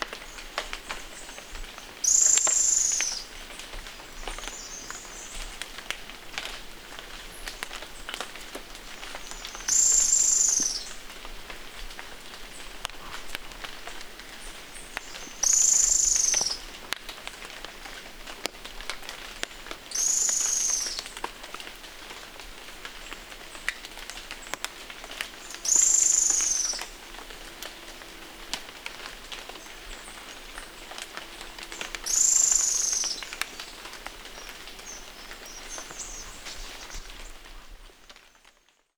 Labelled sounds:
Spotted Barbtail (Premnoplex brunnescens)
- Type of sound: song